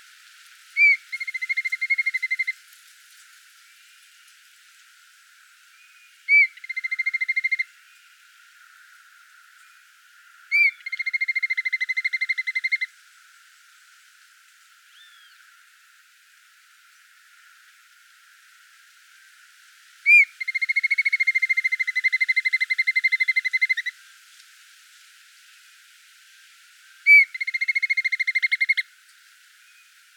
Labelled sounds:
Northern White-fringed Antwren (Formicivora intermedia)
- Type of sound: call?
- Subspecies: intermedia
- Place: Near Barcelona, Anzoátegui, Venezuela
- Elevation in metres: 60
- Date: 2006-12-28 18:00
- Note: Female, apparently agitated